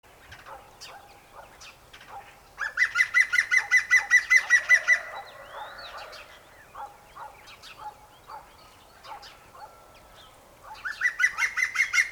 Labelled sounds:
European Green Woodpecker (Picus viridis)
- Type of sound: song
- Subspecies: karelini
- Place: Lerik, Ardabil Province, Azerbaijan
- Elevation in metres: 2200
- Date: 2019-04-08 06:00